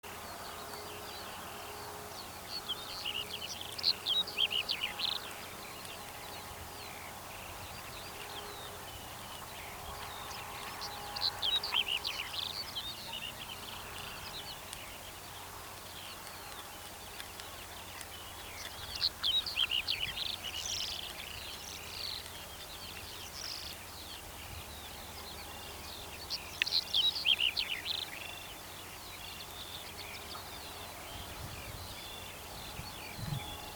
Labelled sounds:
Red-headed Bunting (Emberiza bruniceps)
- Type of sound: song
- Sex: male
- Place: Yrgyz District, Aktobe, Kazakhstan
- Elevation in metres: 120
- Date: 2014-05-17 05:00